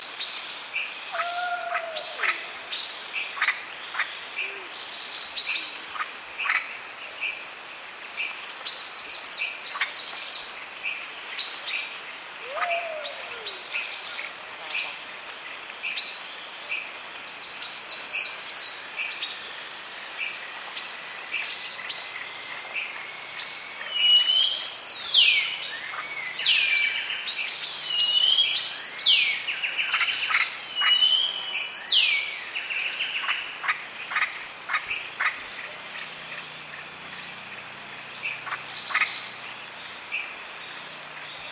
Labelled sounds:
Green Aracari (Pteroglossus viridis)
- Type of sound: call
- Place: Montsinéry-Tonnegrande, Rivière des Cascades, French Guiana
- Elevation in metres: 10
- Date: 2018-11-17 17:30